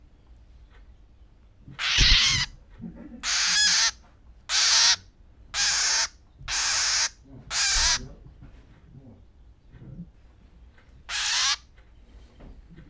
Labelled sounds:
Icterine Warbler (Hippolais icterina)
- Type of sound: alarm call
- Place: Boerderij Meijendel eo, Meijendel, Wassenaar, ZH, Netherlands
- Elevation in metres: 0
- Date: 2016-05-27 06:30